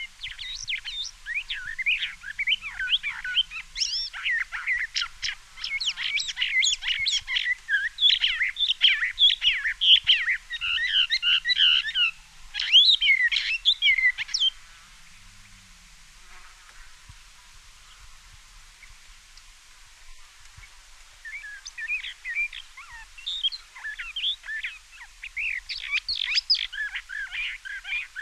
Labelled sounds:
Bendire's Thrasher (Toxostoma bendirei)
- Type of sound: song